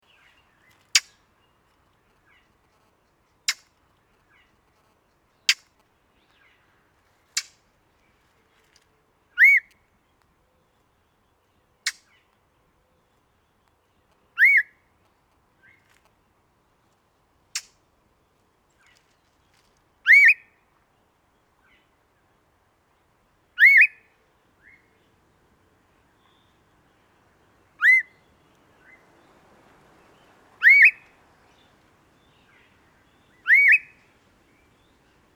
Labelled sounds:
Long-billed Thrasher (Toxostoma longirostre)
- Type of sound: call, song
- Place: Laguna Atascosa NWR, Cameron Co., Texas, United States
- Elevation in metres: 0
- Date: 2012-04-17 07:05
- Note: natural vocalization; two different call types from a bird perched high in a large bush in dense thorn scrub